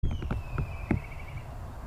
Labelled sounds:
Black Kite (Milvus migrans)
- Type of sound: flight call
- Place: observatorio de la rocina, el rocío, huelva, andalucía, Spain
- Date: 2014-04-27